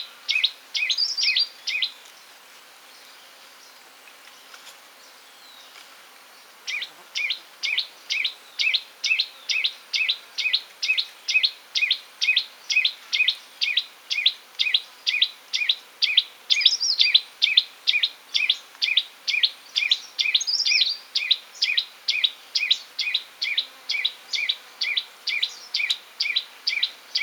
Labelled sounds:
Hill Prinia (Prinia superciliaris)
- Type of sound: song